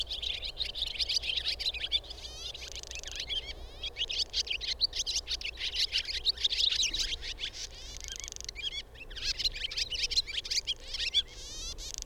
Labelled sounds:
Barn Swallow (Hirundo rustica)
- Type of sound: song
- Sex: male
- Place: Ryedale District (near Helperthorpe), North Yorkshire, England, United Kingdom
- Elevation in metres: 80
- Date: 2014-08-04 06:17